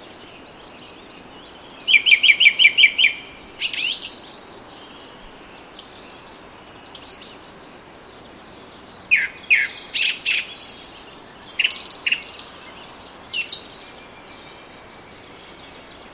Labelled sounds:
Song Thrush (Turdus philomelos)
- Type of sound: song